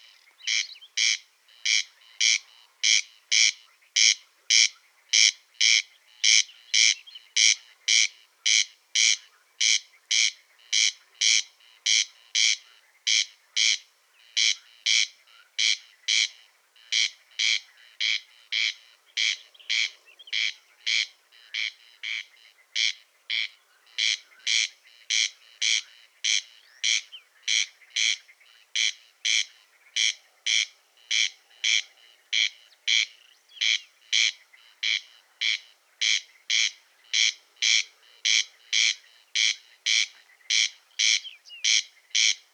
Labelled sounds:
Corn Crake (Crex crex)
- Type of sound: song